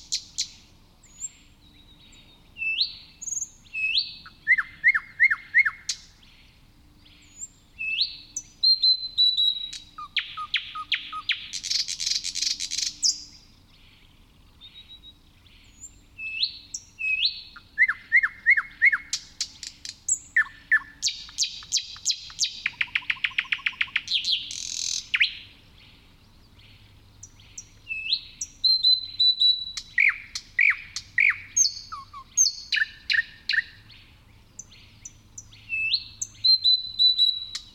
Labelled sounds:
Thrush Nightingale (Luscinia luscinia)
- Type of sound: song